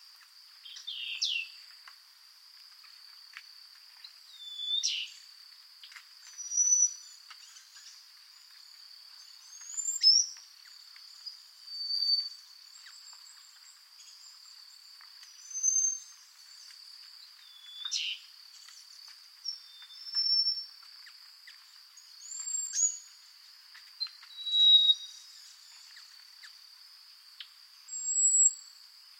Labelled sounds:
Rufous-headed Tailorbird (Phyllergates heterolaemus)
- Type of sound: song